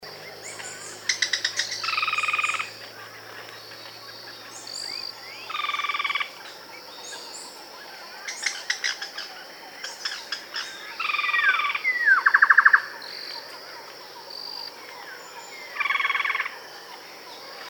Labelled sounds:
Chestnut-crowned Foliage-gleaner (Automolus rufipileatus)
- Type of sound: song
- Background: Coraya Wren (Pheugopedius coraya), Hemitriccus minor (?)
- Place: Serra dos Carajás. Grota Funda road, Brazil
- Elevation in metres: 240
- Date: 2005-10-29 08:26